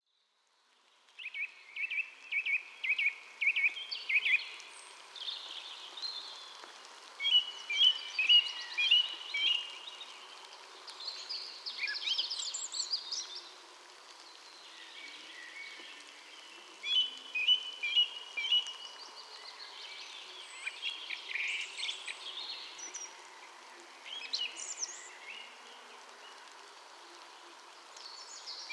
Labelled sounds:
Song Thrush (Turdus philomelos)
- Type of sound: song
- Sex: male
- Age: adult
- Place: Sandemar, Sweden
- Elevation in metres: 10
- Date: 2020-05-07 10:00
- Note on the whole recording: Singing male on breeding territory